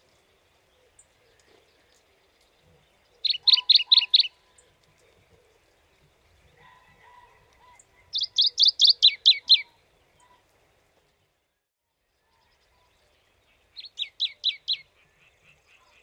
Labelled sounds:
Dusky Warbler (Phylloscopus fuscatus)
- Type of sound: song